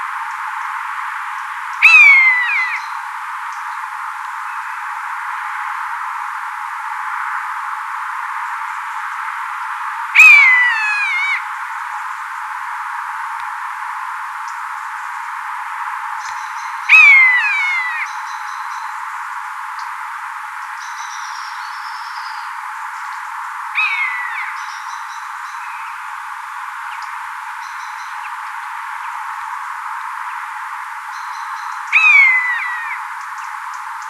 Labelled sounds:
Common Buzzard (Buteo buteo)
- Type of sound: call